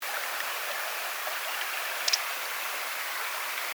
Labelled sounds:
Dark-bellied Cinclodes (Cinclodes patagonicus)
- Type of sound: call
- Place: R16-Strobel Plateau, Santa Cruz Province, Argentina
- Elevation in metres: 1000
- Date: 2019-02-10 19:00
- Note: About 40ft away after being flushed